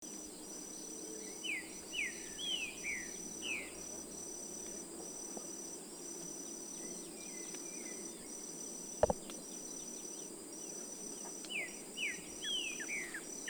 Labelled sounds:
Green-winged Saltator (Saltator similis)
- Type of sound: song
- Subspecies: similis
- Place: Alagoinhas, Bahia, Brazil
- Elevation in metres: 150
- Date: 2014-03-22 06:00
- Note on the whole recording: FCF0816 - Fonoteca Casa da Floresta